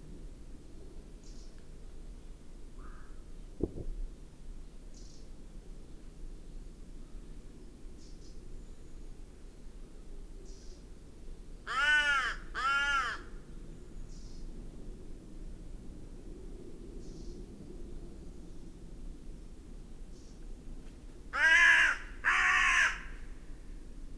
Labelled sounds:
Carrion Crow (Corvus corone)
- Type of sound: call